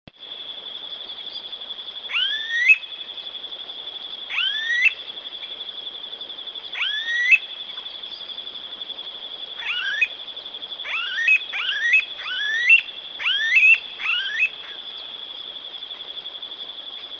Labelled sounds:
Smooth-billed Ani (Crotophaga ani)
- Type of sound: song
- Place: Floresta Nacional de Ipanema, Iperó, São Paulo., Brazil
- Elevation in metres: 592
- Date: 2011-05-08 07:30